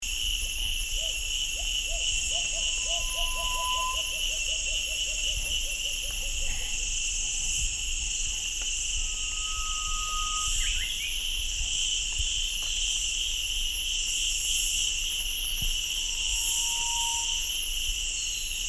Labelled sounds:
Palau Bush Warbler (Horornis annae)
- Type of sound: song
- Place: near Point Mgeremdiu, Rock Islands, Palau
- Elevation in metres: 110